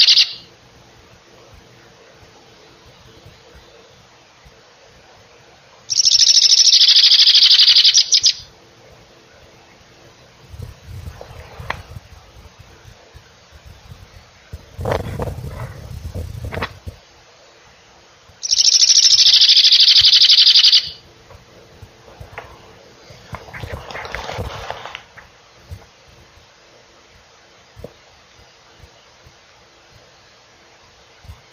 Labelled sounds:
Greenish Yellow Finch (Sicalis olivascens)
- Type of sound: song